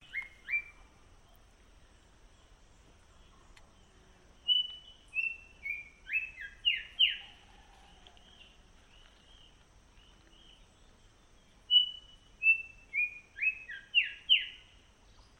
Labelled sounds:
Grey Whistler (Pachycephala simplex)
- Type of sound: song
- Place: Little Mulgrave, Cairns Regional, Queensland, Australia
- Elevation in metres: 100
- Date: 2017-11-07 09:00
- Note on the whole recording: Recording not modified; Rainforest edge - bird high up in tree